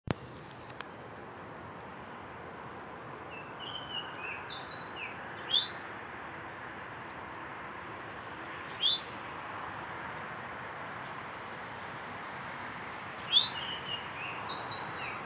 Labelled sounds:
Eastern Towhee (Pipilo erythrophthalmus)
- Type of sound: alarm call, call
- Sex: female
- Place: Millbury, Worcester, Massachusetts, United States
- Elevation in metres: 120
- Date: 2013-06-12 05:45
- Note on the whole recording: Female-High Pitched Alarm call?, Male-Towhee call, male. Traffic and wind in some of the recording. Heard male doing it's Towhee call (as it sounds to me) so got a little closer and heard a thin, short, high pitched note coming from the same shrubbery and saw it was the female. Got the recorder out and while I've been reading both these calls are alarm calls, neither appeared agitated but more making contact calls with one another. Male also stopped to preen and the female to eat a green caterpillar. 1st time I've ever heard a chip note like that from a Towhee. Powerline habitat with a mixed wood wild life management area across the street. Wind gusts kept many of the birds low but they were singing and calling